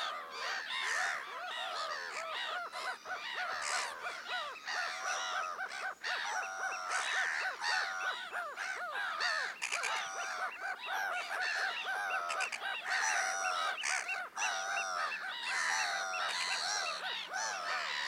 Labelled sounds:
Black-headed Gull (Chroicocephalus ridibundus)
- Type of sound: call